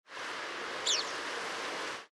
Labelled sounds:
Blyth's Pipit (Anthus godlewskii)
- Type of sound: call
- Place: Bokkapuram area, The Nilgiris County, Tamil Nadu, India
- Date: 2017-04-17 16:30